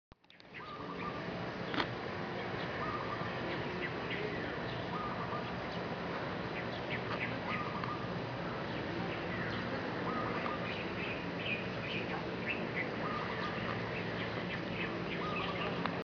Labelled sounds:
Zebra Dove (Geopelia striata)
- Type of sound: song
- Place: Clark, Mabalacat City, Pampanga, Central Luzon, Philippines
- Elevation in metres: 200
- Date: 2014-01-14 00:00